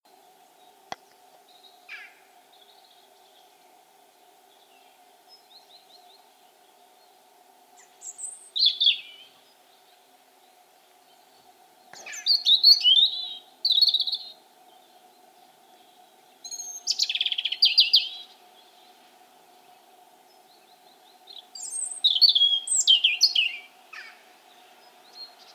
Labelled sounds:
European Robin (Erithacus rubecula)
- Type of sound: song
- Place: Écretteville-lès-Baons, Seine-Maritime, Normandie, France
- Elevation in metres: 130
- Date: 2020-03-17 16:00